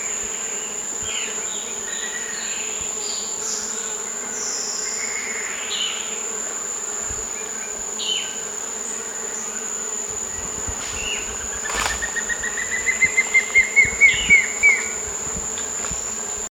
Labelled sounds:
Greyish Mourner (Rhytipterna simplex)
- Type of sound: call